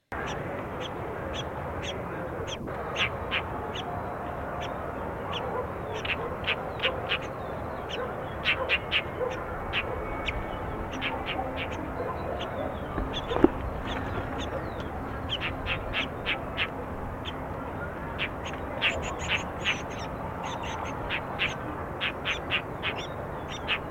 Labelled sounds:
Apolinar's Wren (Cistothorus apolinari)
- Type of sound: call, song
- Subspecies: apolinari
- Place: Humedal de Tibanica, Bosa, Bogotá D.C., Colombia
- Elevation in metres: 2546
- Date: 2000-06-01